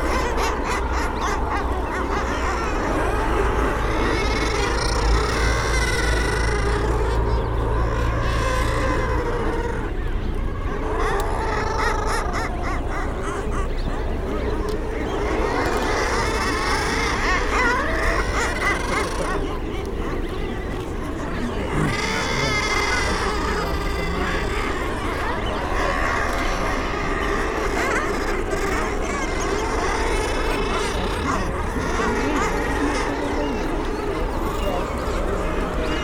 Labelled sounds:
Common Murre (Uria aalge)